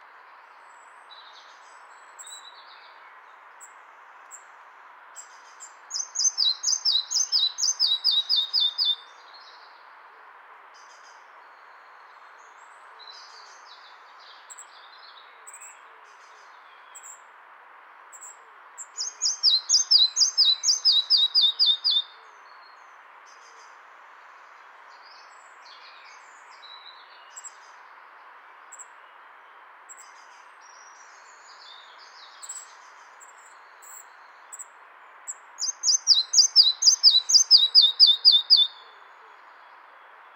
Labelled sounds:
Red-breasted Flycatcher (Ficedula parva)
- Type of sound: song